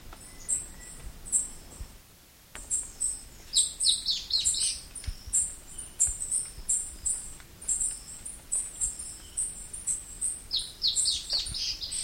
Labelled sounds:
Streak-headed Antbird (Drymophila striaticeps)
- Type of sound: song
- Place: Ricaurte, RN La Planada, Narino, Colombia
- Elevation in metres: 2000
- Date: 2004-08-08 7:00